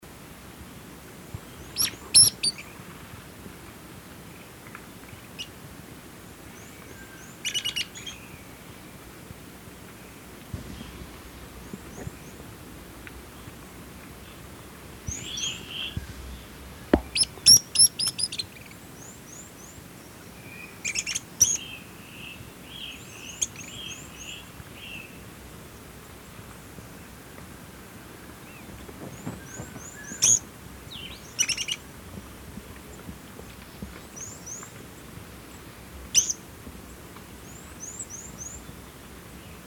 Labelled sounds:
Line-cheeked Spinetail (Cranioleuca antisiensis)
- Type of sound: call
- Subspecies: antisiensis
- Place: Loja: 2 km E Cariamanga, Ecuador
- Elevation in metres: 2300
- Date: 1991-04-10 08:30